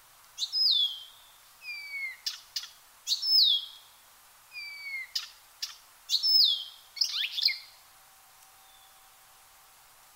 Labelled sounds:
Blyth's Reed Warbler (Acrocephalus dumetorum)